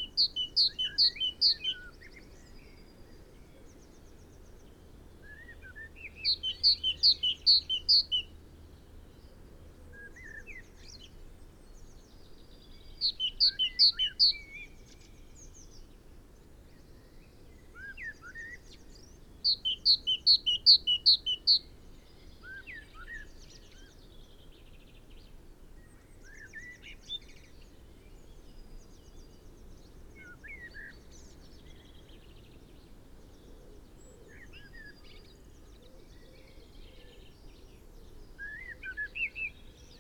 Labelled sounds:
Great Tit (Parus major)